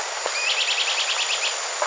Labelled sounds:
Bran-colored Flycatcher (Myiophobus fasciatus)
- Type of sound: call
- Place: Cocha Cashu Biological Station, Manu National Park, Peru
- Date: 2001-09-08
- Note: single call (not alarm); this is the only vocalisation heard from these wintering birds in Amazonia. Habitat: Evergreen lowland forest, Flood plain forest. Ref: CC6B365